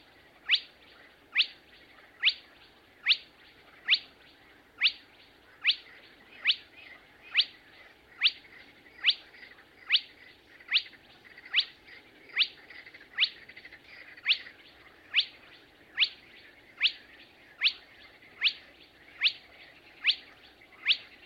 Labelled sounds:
Spotted Crake (Porzana porzana)